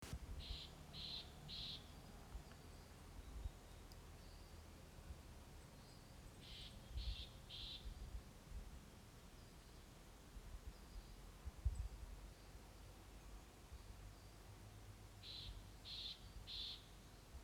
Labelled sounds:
Corsican Nuthatch (Sitta whiteheadi)
- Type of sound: call
- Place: Col de Sorba, Haute-Corse, Corse, France
- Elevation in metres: 1300
- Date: 2021-06-18 08:30